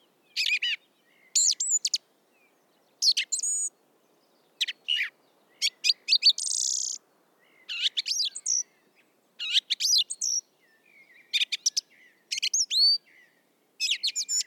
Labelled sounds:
Song Thrush (Turdus philomelos)
- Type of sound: song
- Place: Askö, Västerås, Sweden
- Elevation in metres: 10
- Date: 2015-04-04 07:20
- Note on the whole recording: Song from a bird perched in a high birch